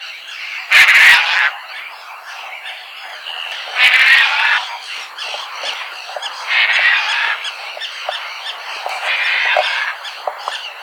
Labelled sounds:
Caspian Tern (Hydroprogne caspia)
- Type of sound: flight call
- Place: Lansargues, Hérault, Occitanie, France
- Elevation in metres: 0
- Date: 2017-05-17 21:30